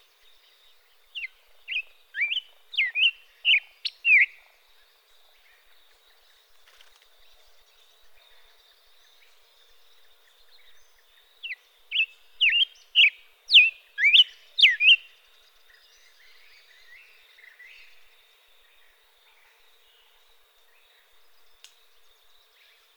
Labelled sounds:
Hepatic Tanager (Piranga hepatica)
- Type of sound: song